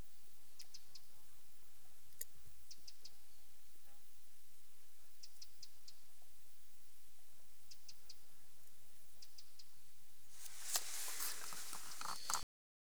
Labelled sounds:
Panaitoliko Greek Bush-cricket (Parnassiana panaetolikon)
- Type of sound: calling song